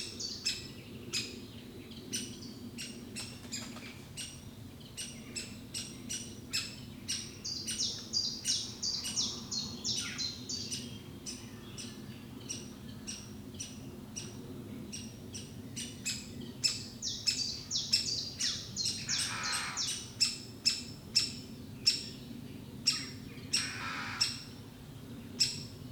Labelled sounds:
Great Spotted Woodpecker (Dendrocopos major)